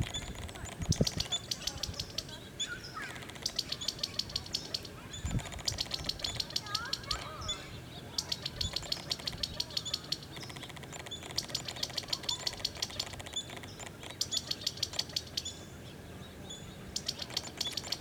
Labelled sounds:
California Quail (Callipepla californica)
- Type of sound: alarm call
- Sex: female
- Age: adult
- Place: Arroyo Verde Park (near Ventura), Ventura County, California, United States
- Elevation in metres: 120
- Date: 2022-07-18 16:04
- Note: The original video can be viewed here